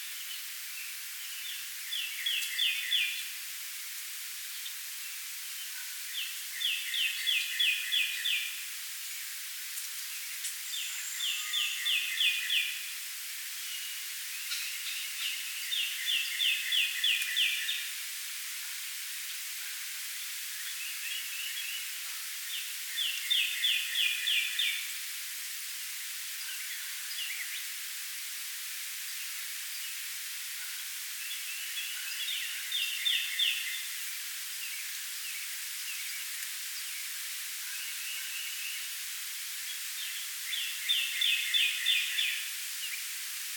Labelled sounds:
Northern Cardinal (Cardinalis cardinalis)
- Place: Hendrix Habitat - Fairview, Williamson County, Tennessee, United States
- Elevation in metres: 260
- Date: 2021-05-26 08:00